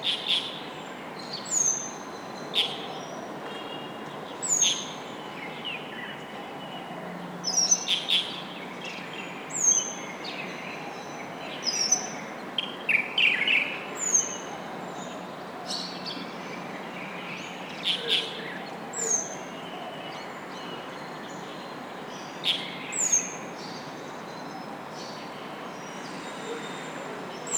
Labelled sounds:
Chinese Blackbird (Turdus mandarinus)